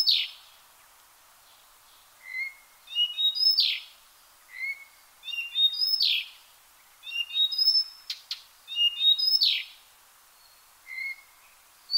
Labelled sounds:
Blyth's Reed Warbler (Acrocephalus dumetorum)